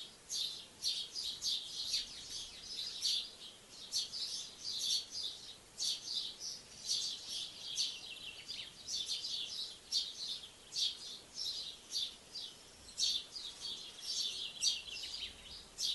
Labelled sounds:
House Sparrow (Passer domesticus)